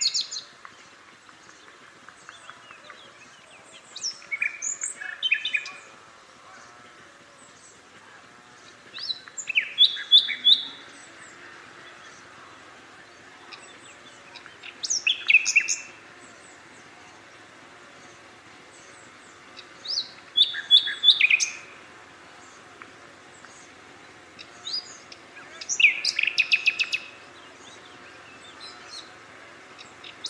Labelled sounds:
Common Nightingale (Luscinia megarhynchos)
- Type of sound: song